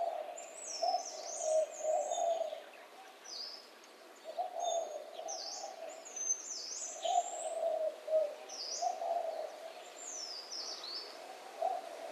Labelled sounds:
Yellow-browed Warbler (Phylloscopus inornatus)